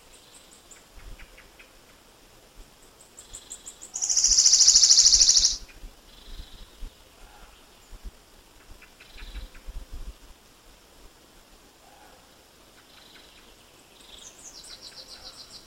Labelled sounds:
Wood Warbler (Phylloscopus sibilatrix)